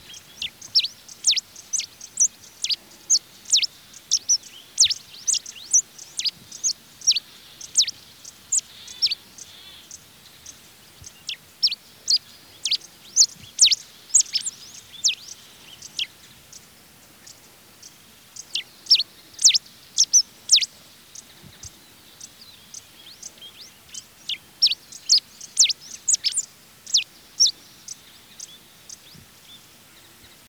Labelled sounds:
Tucuman Mountain Finch (Poospiza baeri)
- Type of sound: song